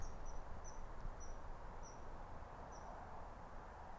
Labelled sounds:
Common Kingfisher (Alcedo atthis)
- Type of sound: flight call
- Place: Strängnäs Municipality, Södermanlands län, Sweden
- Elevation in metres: 0
- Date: 2020-11-14 15:00